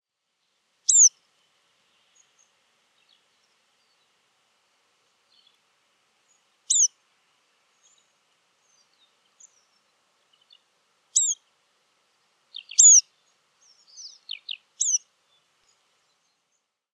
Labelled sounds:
Red-throated Pipit (Anthus cervinus)
- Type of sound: call
- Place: Degernäs, Umeå, Västerbottens län, Sweden
- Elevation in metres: 10
- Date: 2018-08-31 07:00
- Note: SNR 51dB (ISO/ITU). Edited (filtered) version of XC432167